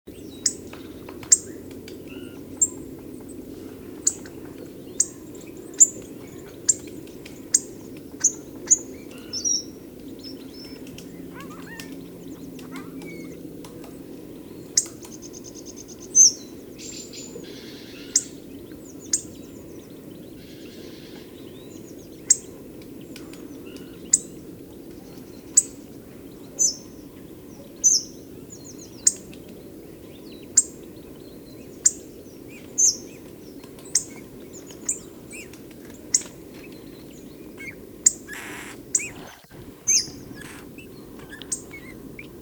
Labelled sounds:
Hawfinch (Coccothraustes coccothraustes)
- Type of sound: song
- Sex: male
- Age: adult
- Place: Helgøya, Ringsaker, Hedmark, Norway
- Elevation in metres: 280
- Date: 2023-03-16 12:15
- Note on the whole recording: Some sounds are rare and have similarities of a Coal Tit, 3:22-3:40 , but may as well be another Hawfinch ? Anyway the hole recording is nearly 10 minutes. The longest until now I have got from a Hawfinch, which are usually very shy and timid. No filtering. No modifications. Recorded with a omnimic in a parabola having a good direction